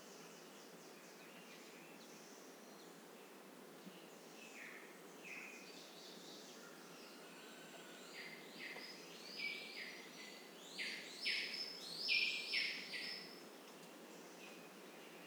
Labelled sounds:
Cinnamon-vented Piha (Lipaugus lanioides)
- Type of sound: song